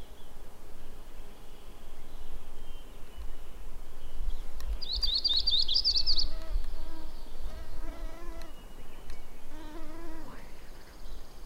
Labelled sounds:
Audubon's Warbler (Setophaga auduboni)
- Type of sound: song